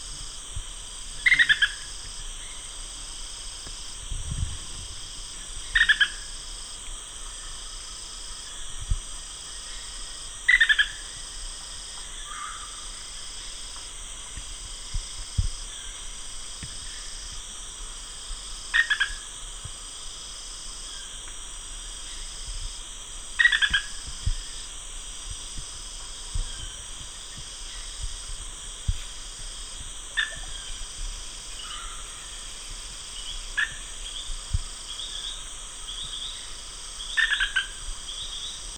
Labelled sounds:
Flammulated Bamboo Tyrant (Hemitriccus flammulatus)
- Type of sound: song